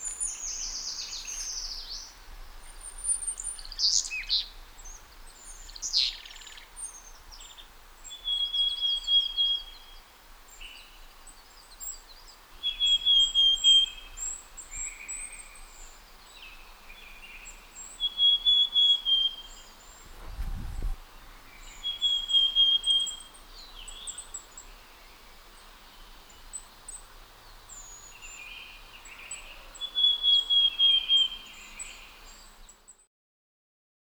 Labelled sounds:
Willow Tit (Poecile montanus)